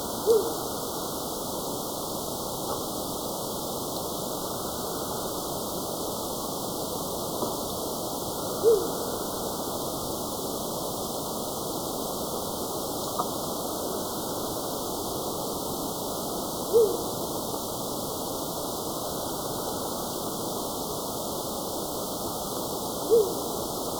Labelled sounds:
African Wood Owl (Strix woodfordii)
- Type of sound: song